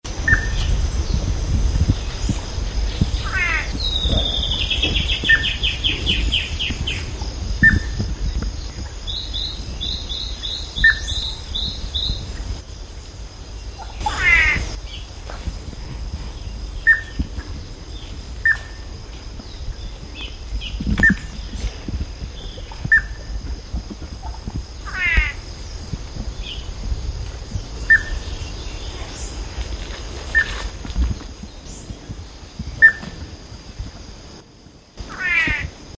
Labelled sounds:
Lance-tailed Manakin (Chiroxiphia lanceolata)
- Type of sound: call
- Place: Altos del Maria, Panama
- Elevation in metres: 800
- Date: 2006-05-08 13:00
- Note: Both beeping and nasal notes